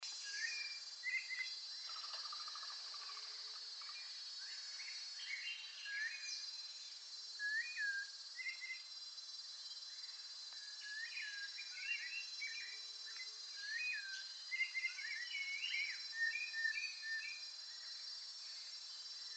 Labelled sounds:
White-throated Thrush (Turdus assimilis)
- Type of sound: song
- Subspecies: calliphthongus
- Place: Arroyo La Aduana, Álamos, Sonora, Mexico
- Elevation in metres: 700
- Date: 2018-07-23 08:36